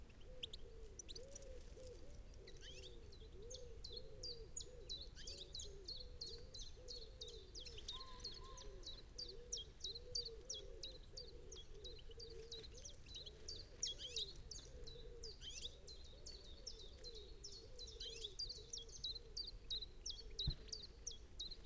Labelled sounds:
Common Chiffchaff (Phylloscopus collybita)
- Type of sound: song
- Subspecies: collybita
- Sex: male
- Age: adult
- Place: Ryedale District (near West Lutton), North Yorkshire, England, United Kingdom
- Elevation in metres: 100
- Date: 2022-03-27 08:39